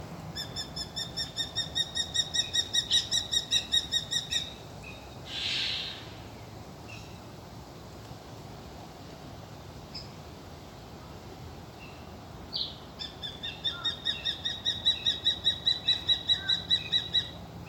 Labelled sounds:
Brown Goshawk (Accipiter fasciatus)
- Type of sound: call
- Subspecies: didimus
- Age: adult
- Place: Charles Darwin University, Darwin Municipality, Northern Territory, Australia
- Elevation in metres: 10
- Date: 2021-09-23 07:38
- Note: calls from adult at nest site